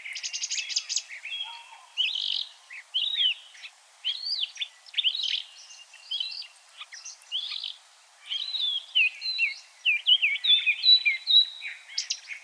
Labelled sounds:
Marsh Warbler (Acrocephalus palustris)
- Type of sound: song